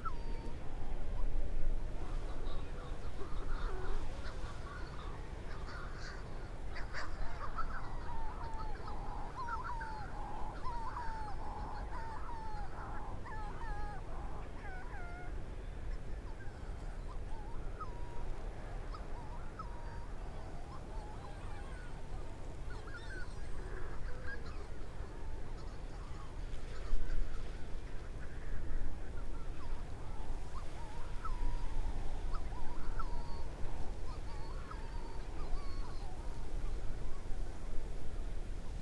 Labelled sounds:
Manx Shearwater (Puffinus puffinus)